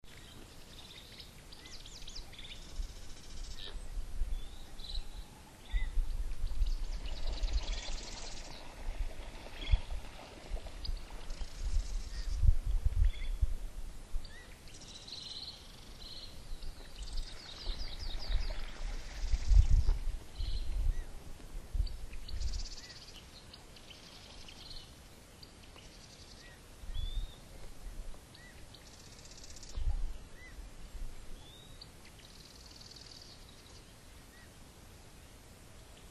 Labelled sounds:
Lesser Scaup (Aythya affinis)
- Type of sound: call
- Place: Tunkwa Lake, BC, Canada
- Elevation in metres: 1135
- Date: 2012-06-25 08:00
- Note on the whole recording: Calls from 2:31